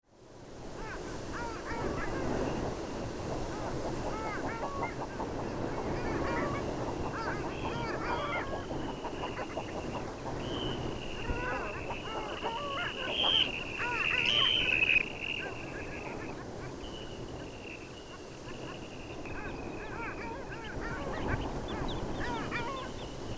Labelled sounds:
King Eider (Somateria spectabilis)
- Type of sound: call
- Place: Barrow, North Slope Borough, Alaska, United States
- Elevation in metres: 0
- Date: 2017-06-12 08:45